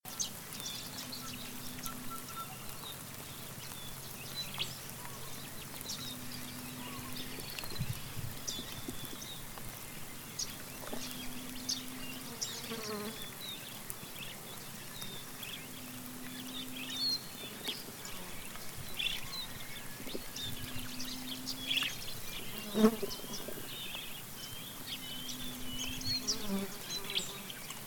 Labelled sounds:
Red-chested Buttonquail (Turnix pyrrhothorax)
- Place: Nombinnie Nature Reserve, Euabalong, New South Wales, Australia
- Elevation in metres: 160
- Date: 2021-11-07 15:30
- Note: Low ooom call